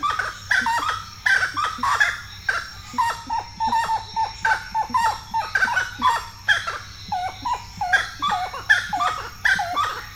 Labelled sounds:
Grey-cowled Wood Rail (Aramides cajaneus)
- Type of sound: song